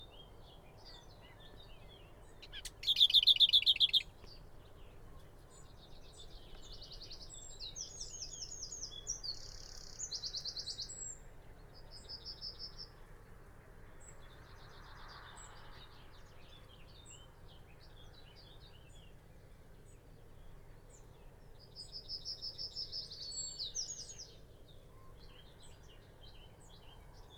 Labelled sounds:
Lesser Whitethroat (Curruca curruca)
- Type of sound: song
- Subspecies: curruca
- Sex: male
- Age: adult
- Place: Ryedale District, (near Helperthorpe), North Yorkshire, England, United Kingdom
- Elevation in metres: 100
- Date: 2022-04-29 06:37